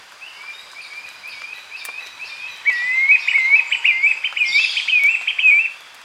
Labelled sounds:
Dusky Broadbill (Corydon sumatranus)
- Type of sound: call
- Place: Way Titias, Bukit Barisan Selatan NP, Lampung, Sumatra, Indonesia
- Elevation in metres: 1000
- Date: 2009-09-06
- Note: duet/group calls/song